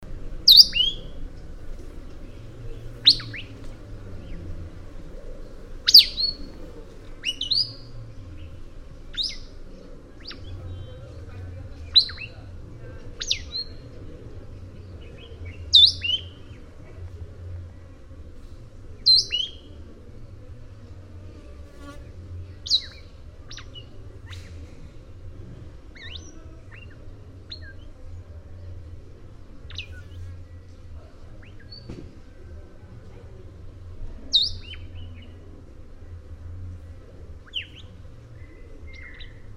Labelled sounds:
Bristle-crowned Starling (Onychognathus salvadorii)
- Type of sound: song
- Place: Soi Safari Lodge, Lake Baringo, Baringo County, Kenya
- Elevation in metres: 1000
- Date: 2022-11-13 10:00